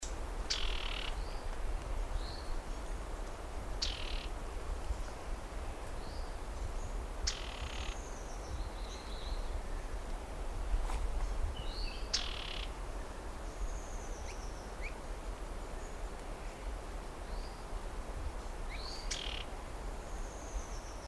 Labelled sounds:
Rufous-capped Spinetail (Synallaxis ruficapilla)
- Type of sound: song
- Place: Parque Nacional Itatiaia (Hotel Simon), Rio de Janeiro, Brazil
- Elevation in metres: 1080
- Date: 2004-02-25